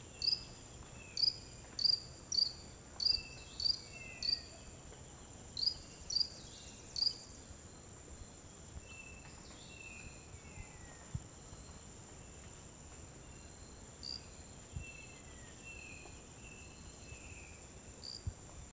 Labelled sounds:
Black-capped Pygmy Tyrant (Myiornis atricapillus)